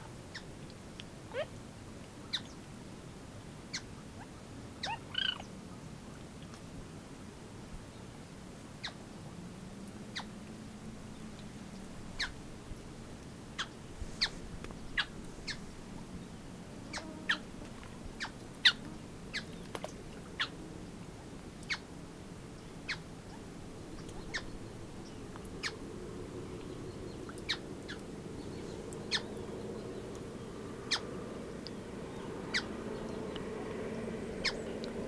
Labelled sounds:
Little Crake (Zapornia parva)
- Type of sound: alarm call
- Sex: female, male
- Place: Kummerower See - Landkreis Demmin (near Dargun), Mecklenburg-Vorpommern, Germany
- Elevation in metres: 0
- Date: 2013-08-09 15:00